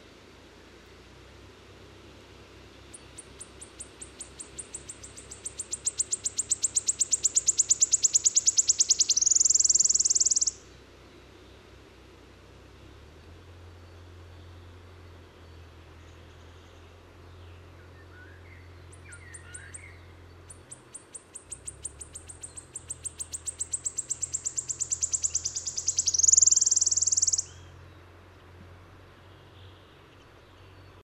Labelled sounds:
Wood Warbler (Phylloscopus sibilatrix)